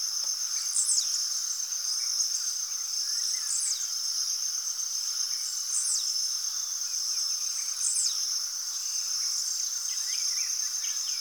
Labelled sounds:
Blue-black Grassquit (Volatinia jacarina)
- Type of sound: song